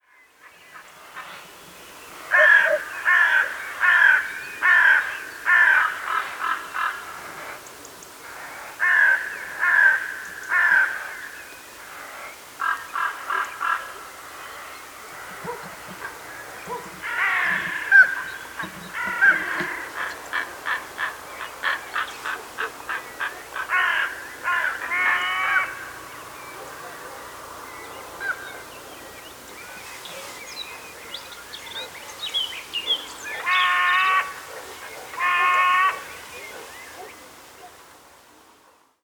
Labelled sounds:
Hooded Crow (Corvus cornix)
- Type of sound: call
- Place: Roverè Veronese, Lessinia, Verona, Veneto, Italy
- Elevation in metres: 700
- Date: 2012-03-18 10:00